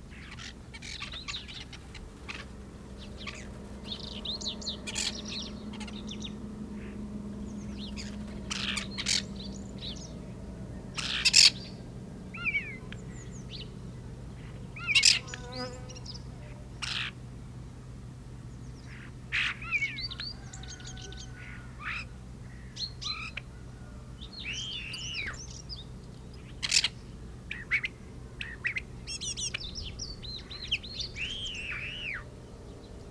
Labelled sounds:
Common Starling (Sturnus vulgaris)